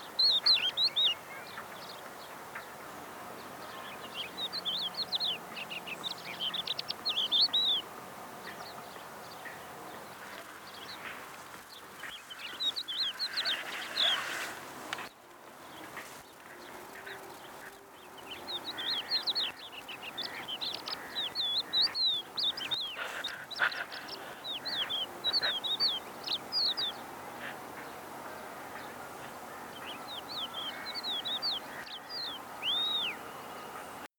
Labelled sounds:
Crested Lark (Galerida cristata)